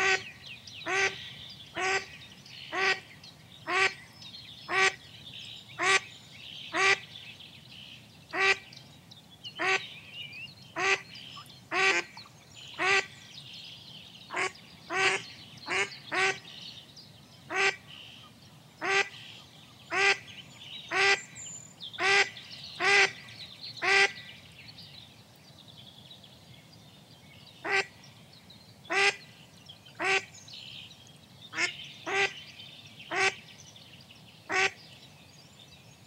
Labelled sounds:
Mallard (Anas platyrhynchos)